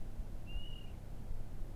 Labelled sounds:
Water Rail (Rallus aquaticus)
- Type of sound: call, flight call, nocturnal flight call
- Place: La Boette (near Loire-Authion), Maine-et-Loire, Pays de la Loire, France
- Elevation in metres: 20
- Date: 2024-02-05 07:39
- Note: Rallus aquaticus ?